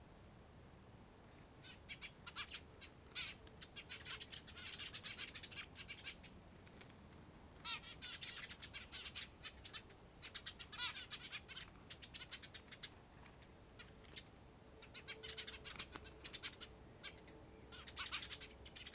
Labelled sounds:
Eurasian Tree Sparrow (Passer montanus)